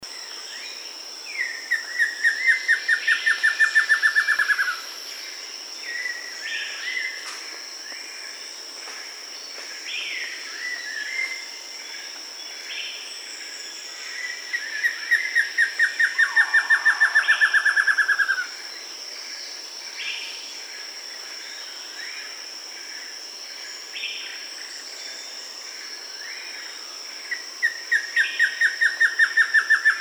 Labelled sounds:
Scarlet-rumped Trogon (Harpactes duvaucelii)
- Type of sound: song
- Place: Taman Negara, Pahang, Malaysia
- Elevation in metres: 100
- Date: 2014-03-24 08:38